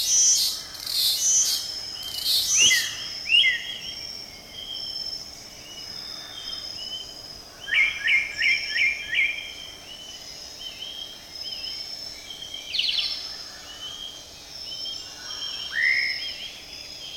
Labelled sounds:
Lawrence's Thrush (Turdus lawrencii)